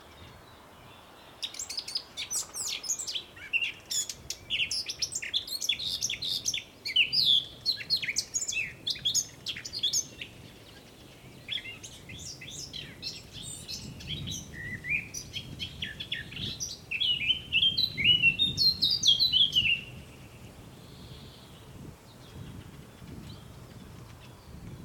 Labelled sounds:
Eurasian Blackcap (Sylvia atricapilla)
- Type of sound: song
- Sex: male
- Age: adult
- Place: Gmina Rydzyna (near Robczysko), Leszno County, Greater Poland Voivodeship, Poland
- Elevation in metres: 90
- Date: 2022-04-17 11:48
- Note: Small mixed forest with dense undergrowth adjacent to meadows. No edit